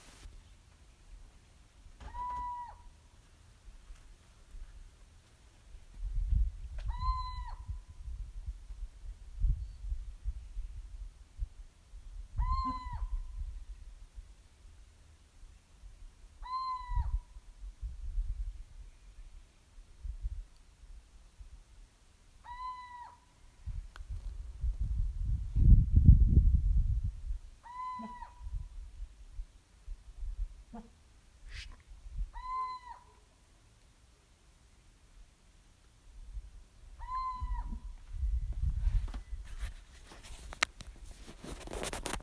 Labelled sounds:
Little Owl (Athene noctua)
- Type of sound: call
- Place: Prisoje, Općina Dicmo, Splitsko-dalmatinska županija, Croatia
- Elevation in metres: 420
- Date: 2019-04-17 00:45
- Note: The recording was not modified. Recorded at night, bird was in canopy of nearby trees